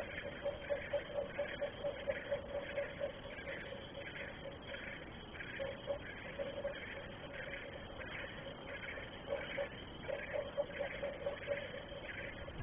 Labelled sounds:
Red-crowned Barbet (Psilopogon rafflesii)
- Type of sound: song